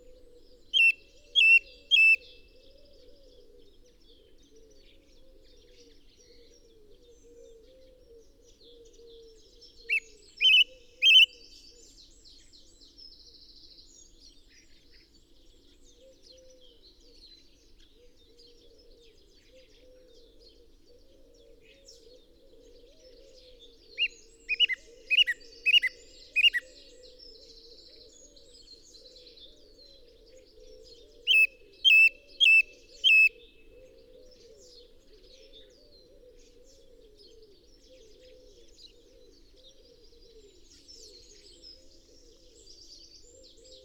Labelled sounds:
Song Thrush (Turdus philomelos)
- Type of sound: song